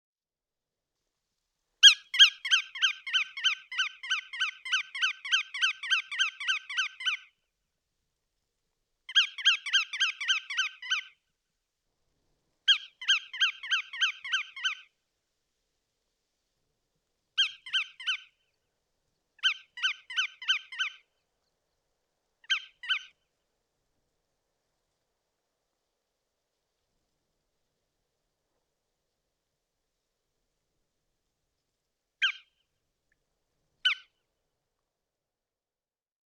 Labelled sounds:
Bar-tailed Godwit (Limosa lapponica)
- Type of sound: song
- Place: Torne lappmark, Sweden
- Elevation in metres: 550
- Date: 2023-06-04 17:18